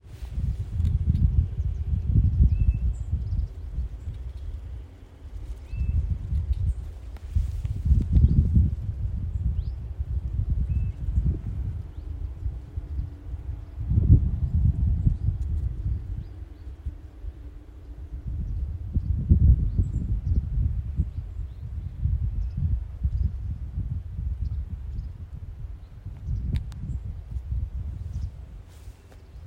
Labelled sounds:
European Golden Plover (Pluvialis apricaria)
- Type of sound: flight call
- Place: Skanör-Falsterbo, Vellinge Municipality, Skåne län, Sweden
- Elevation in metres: 0
- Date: 2023-09-13 06:56
- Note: Reminds me of Pacific golden plover! Watch out!